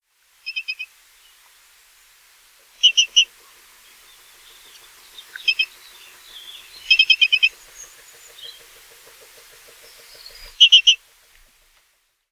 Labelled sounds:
Corsican Finch (Carduelis corsicana)
- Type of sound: call
- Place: Corte, Corsica, France
- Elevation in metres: 550
- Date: 2011-03-31 07:00